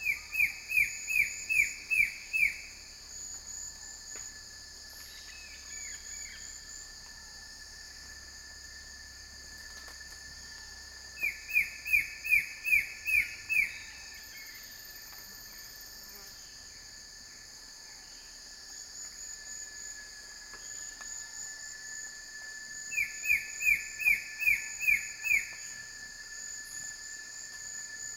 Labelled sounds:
Black-headed Antbird (Percnostola rufifrons)
- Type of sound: song